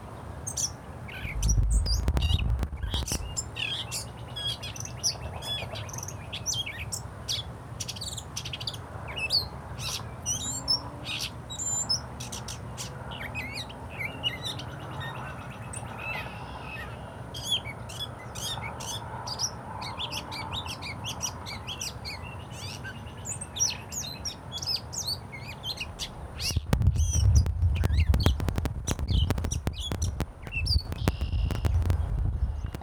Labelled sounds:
Grey Catbird (Dumetella carolinensis)